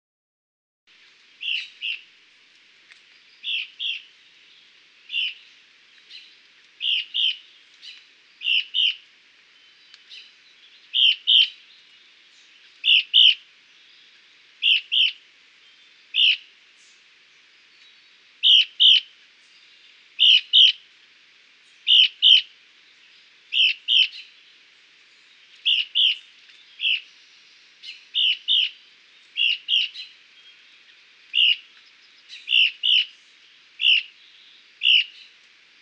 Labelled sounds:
Parker's Antbird (Cercomacroides parkeri)
- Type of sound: alarm call
- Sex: female
- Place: Central Valle de Anchicaya, off Valle del Cauca, Colombia
- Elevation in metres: 1000
- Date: 2017-09-18 06:49
- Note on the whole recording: Two minutes before pb was used to bring bird in and downslope. I'd call these calls anxiety calls